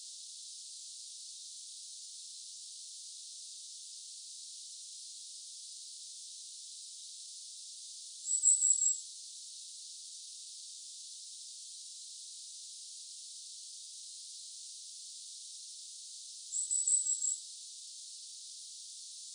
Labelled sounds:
Goldcrest (Regulus regulus)
- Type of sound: call